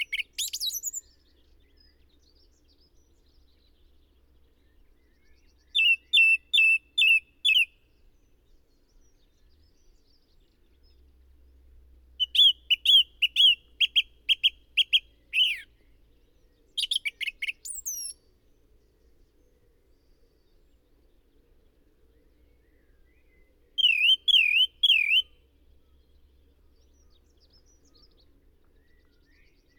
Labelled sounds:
Song Thrush (Turdus philomelos)
- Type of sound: song
- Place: Ryedale District (near Helperthorpe), North Yorkshire, England, United Kingdom
- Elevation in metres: 80
- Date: 2017-06-09 05:25